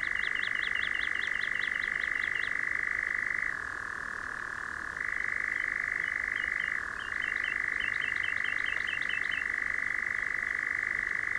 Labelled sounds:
European Nightjar (Caprimulgus europaeus)
- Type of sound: song